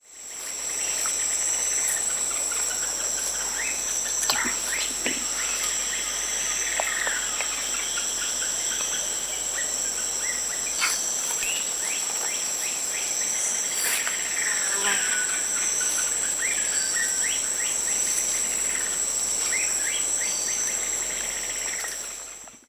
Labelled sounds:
Cinereous Antshrike (Thamnomanes caesius)
- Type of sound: call
- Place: Montsinéry, sentier du bagne des Annamites, French Guiana
- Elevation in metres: 20
- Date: 2019-08-09 10:30